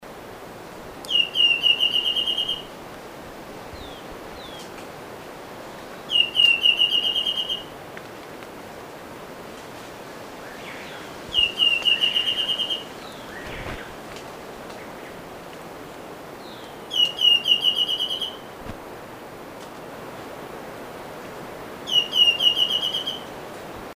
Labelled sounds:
Recurve-billed Bushbird (Clytoctantes alixii)
- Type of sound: song
- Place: RNA Hormiguero de Torcoroma, Ocaña, Norte de Santander, Colombia
- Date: 2009-01-25 7:00